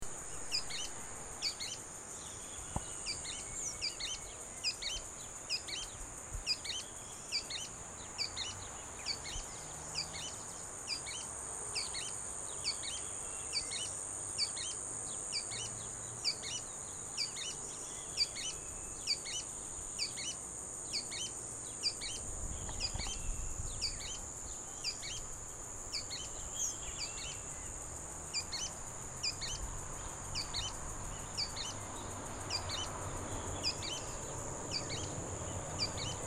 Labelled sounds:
Sooty-fronted Spinetail (Synallaxis frontalis)
- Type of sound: song
- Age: adult
- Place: Foz do Iguaçu, Foz do Iguaçu, Paraná, Brazil
- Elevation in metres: 200
- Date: 2020-01-11 14:39